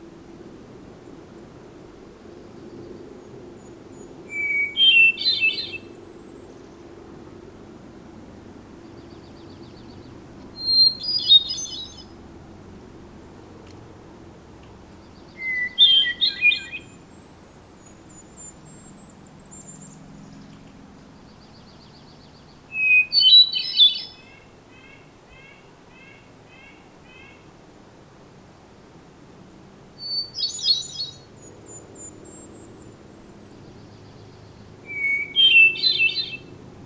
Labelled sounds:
Hermit Thrush (Catharus guttatus)
- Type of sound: song